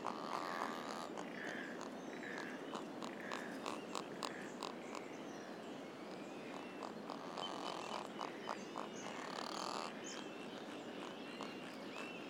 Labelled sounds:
Brown Noddy (Anous stolidus)
- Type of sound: call